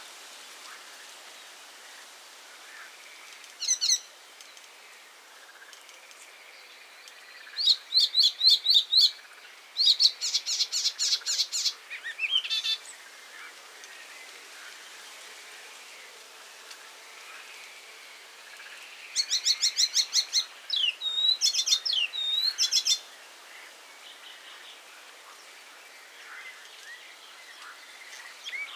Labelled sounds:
Icterine Warbler (Hippolais icterina)
- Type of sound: song